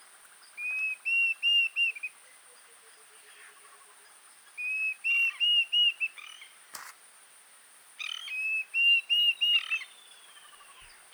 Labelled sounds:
Diederik Cuckoo (Chrysococcyx caprius)
- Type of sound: song